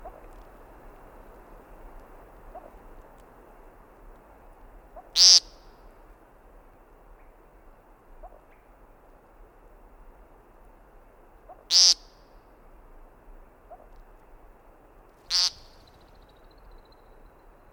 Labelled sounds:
American Woodcock (Scolopax minor)
- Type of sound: peent
- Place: Baie Sainte Marguerite, Saguenay, Quebec, Canada
- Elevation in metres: 30
- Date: 2007-05-23 20:58
- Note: Calling while perched on the ground; after playback